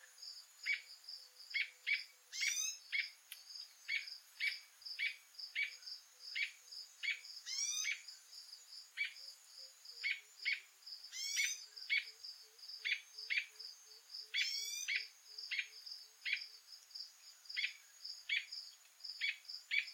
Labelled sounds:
Grey-backed Camaroptera (Camaroptera brevicaudata)